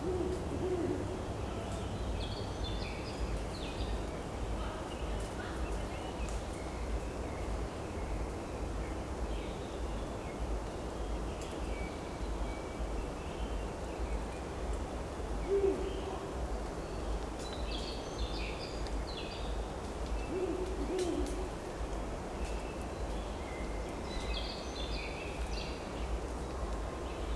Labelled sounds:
Ural Owl (Strix uralensis)